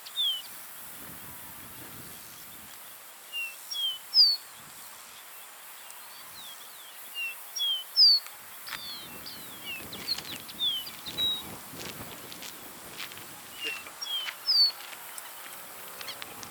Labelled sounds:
Dark-throated Seedeater (Sporophila ruficollis)
- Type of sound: song